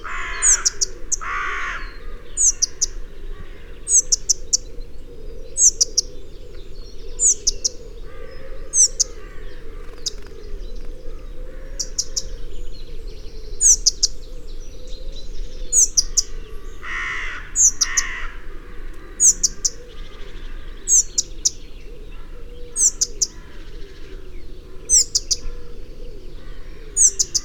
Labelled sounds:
Spotted Flycatcher (Muscicapa striata)
- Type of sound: call